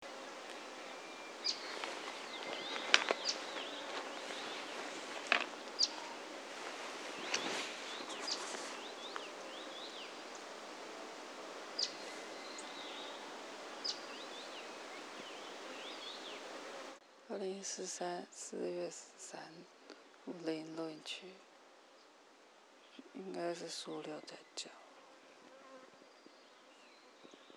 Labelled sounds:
Pechora Pipit (Anthus gustavi)
- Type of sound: call
- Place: Wuling Camping Area, Heping District, Taichung City, Taiwan
- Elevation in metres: 2000
- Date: 2018-04-13 10:00